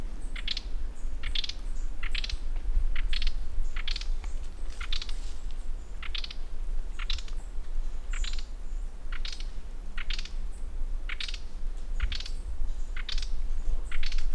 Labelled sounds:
Grey-breasted Wood Wren (Henicorhina leucophrys)
- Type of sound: call
- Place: near Tlanchinol, Hidalgo, Mexico
- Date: 2006-01-01 10:00